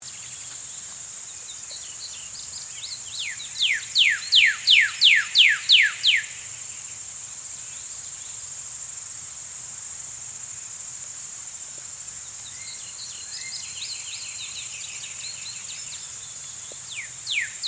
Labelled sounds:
Northern Cardinal (Cardinalis cardinalis)
- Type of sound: song
- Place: Tama (near Burlington), Des Moines, Iowa, United States
- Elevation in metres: 220
- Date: 2017-08-03 08:00
- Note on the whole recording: About 50ft away in deciduous forest